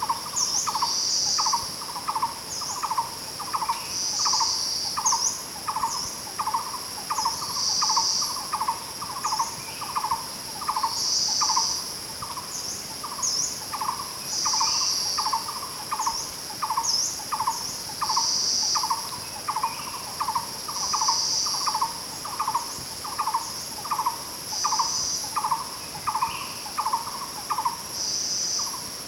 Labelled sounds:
Blue-throated Barbet (Psilopogon asiaticus)
- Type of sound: song